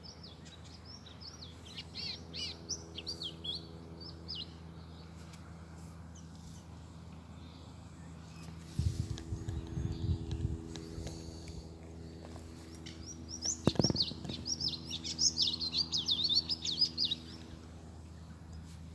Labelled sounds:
Rufous-banded Honeyeater (Conopophila albogularis)
- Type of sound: song
- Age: adult
- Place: Moth Block (Casuarina Coastal Reserve Land Care Group) (near Tiwi), Darwin Municipality, Northern Territory, Australia
- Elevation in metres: 10
- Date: 2021-10-12 07:28